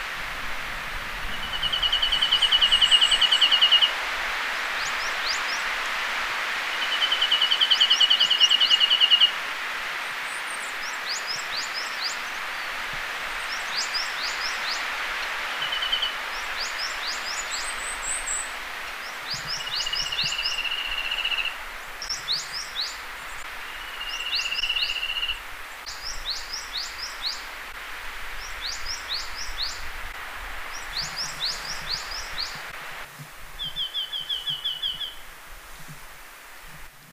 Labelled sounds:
Krüper's Nuthatch (Sitta krueperi)